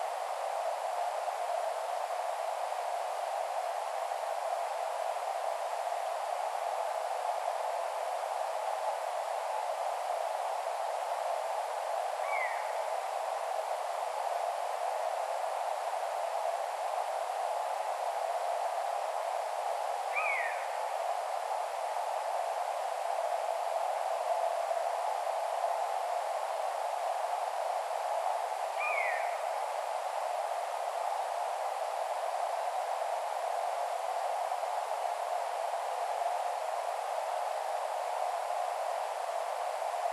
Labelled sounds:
Common Buzzard (Buteo buteo)